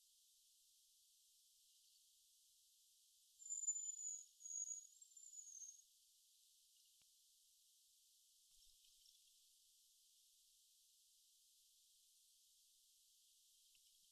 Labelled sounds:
Hazel Grouse (Tetrastes bonasia)
- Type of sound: song